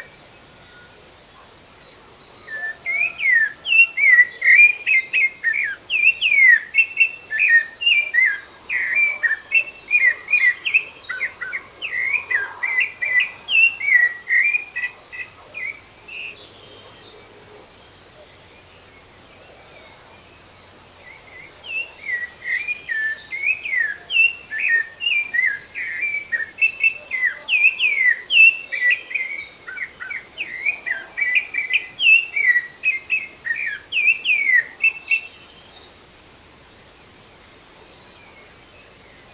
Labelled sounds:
Rufous-bellied Thrush (Turdus rufiventris)
- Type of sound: song